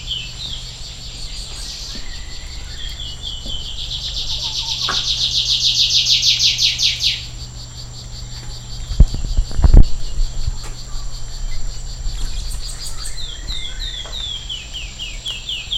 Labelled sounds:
Buff-rumped Warbler (Myiothlypis fulvicauda)
- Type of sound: song